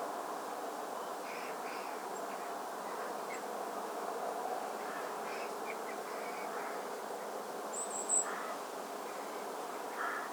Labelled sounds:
Goldcrest (Regulus regulus)
- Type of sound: call